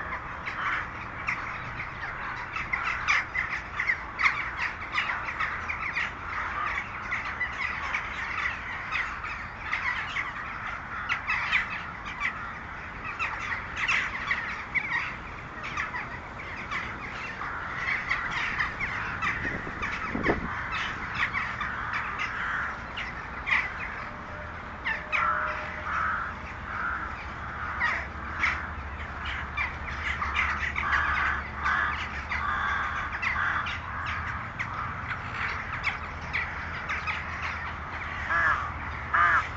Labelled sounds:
Western Jackdaw (Coloeus monedula)